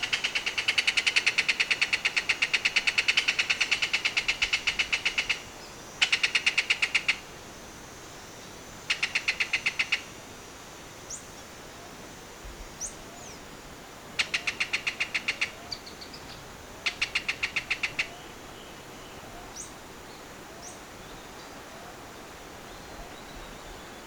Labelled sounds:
Ringed Kingfisher (Megaceryle torquata)
- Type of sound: call